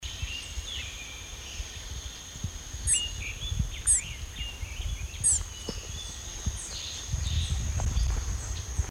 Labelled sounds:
Black-headed Tanager (Stilpnia cyanoptera)
- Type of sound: call
- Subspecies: cyanoptera
- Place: Magdalena: San Lorenzo ridge, Sierra Nevada de Santa Marta, Colombia
- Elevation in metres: 1350
- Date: 2007-02-23 16:00
- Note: Clearing in humid forest with coffee. Krabbe (2008) cut 1. Tape reference: B 462